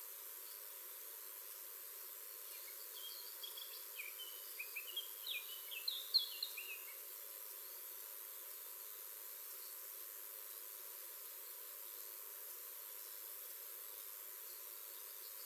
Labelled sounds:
Eurasian Blackcap (Sylvia atricapilla)
- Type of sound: song